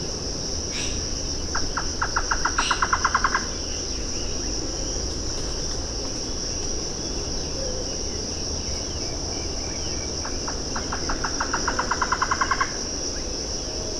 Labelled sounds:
Black-headed Trogon (Trogon melanocephalus)
- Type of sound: song
- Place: Chemuyil predio el venado Tulum, Quintana Roo, Mexico
- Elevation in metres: 10
- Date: 2019-05-01 06:00